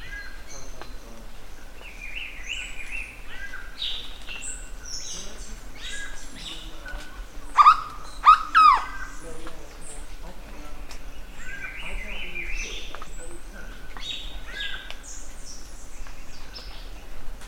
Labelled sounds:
Hooded Berryeater (Carpornis cucullata)
- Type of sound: song